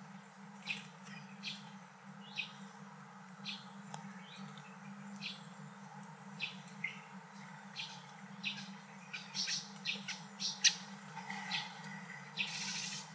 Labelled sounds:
Eurasian Tree Sparrow (Passer montanus)